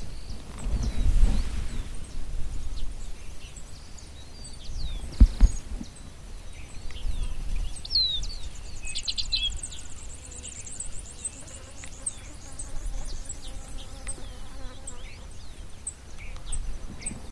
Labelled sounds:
Dark-throated Seedeater (Sporophila ruficollis)
- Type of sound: song